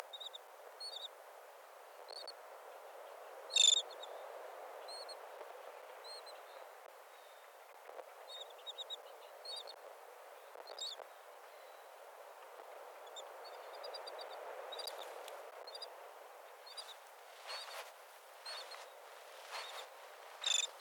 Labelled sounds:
Royal Tern (Thalasseus maximus)
- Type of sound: begging call
- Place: Point Pleasant Beach, Ocean County, New Jersey, United States
- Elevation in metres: 0
- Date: 2021-11-04 10:00